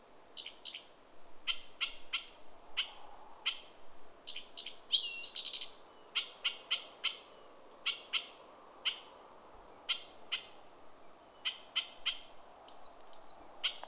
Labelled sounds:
Blyth's Reed Warbler (Acrocephalus dumetorum)